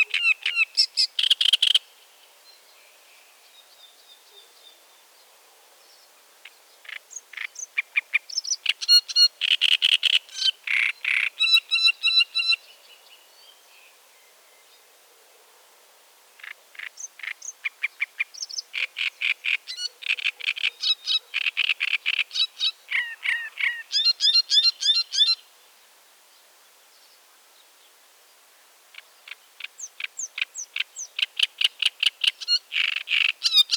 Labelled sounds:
Great Reed Warbler (Acrocephalus arundinaceus)
- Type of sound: song